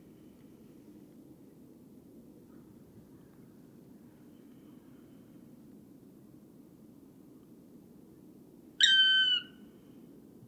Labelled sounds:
Black Woodpecker (Dryocopus martius)